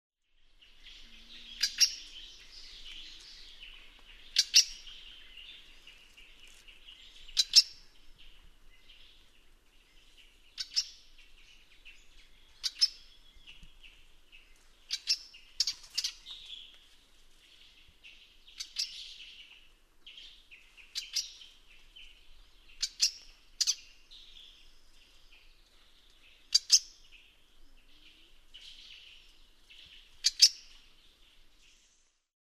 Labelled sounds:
Malagasy Brush Warbler (Nesillas typica)
- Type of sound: call
- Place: Bemanevika, Mahajanga, Madagascar
- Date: 2012-10-06 08:00